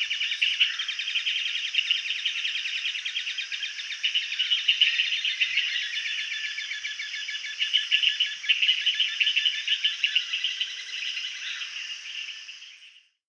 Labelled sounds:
Black-banded Woodcreeper (Dendrocolaptes picumnus)
- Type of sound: song